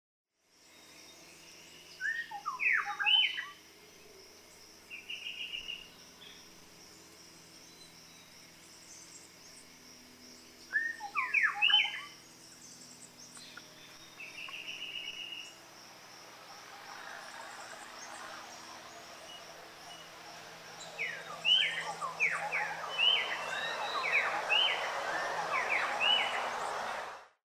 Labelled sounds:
Black-bellied Wren (Pheugopedius fasciatoventris)
- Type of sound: song
- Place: Reserva Natural la Primavera, Ibagué, Tolima, Colombia
- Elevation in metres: 1100
- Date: 2017-08-30 06:30
- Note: Posible dueto. Grabación hecha en el marco del Proyecto "Estudio técnico y participativo de la biodiversidad aviar del municipio de Ibagué – Tolima, como estrategia para la consolidación del ecoturismo de aves, la conservación de sus hábitats y el desarrollo de procesos de educación ambiental" Universidad de Ibagué - Rednatur - Colciencias